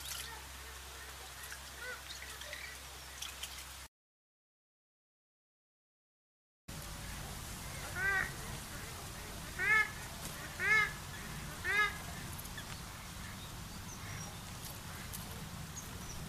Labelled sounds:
Western Swamphen (Porphyrio porphyrio)
- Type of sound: call